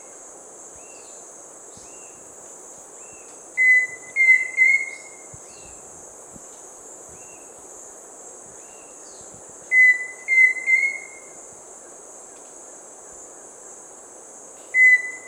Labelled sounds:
Pheasant Cuckoo (Dromococcyx phasianellus)
- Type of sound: song